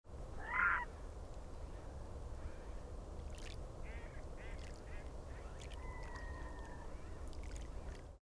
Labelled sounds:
Red-throated Loon (Gavia stellata)
- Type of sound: call
- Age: juvenile
- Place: Gmina Nieporęt (near Zegrze), legionowski, mazowieckie, Poland
- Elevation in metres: 70
- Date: 2015-10-29 17:20